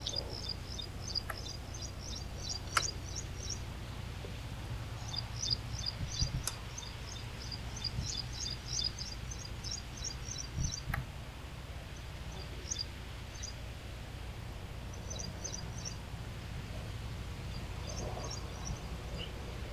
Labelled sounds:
Delicate Prinia (Prinia lepida)
- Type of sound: song
- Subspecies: lepida
- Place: Dammam, Dammam, Eastern Province, Saudi Arabia
- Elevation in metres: 0
- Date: 2022-04-07 08:00